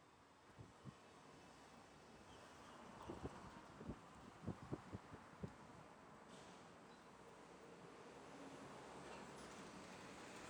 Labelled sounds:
Common Myna (Acridotheres tristis)
- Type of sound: song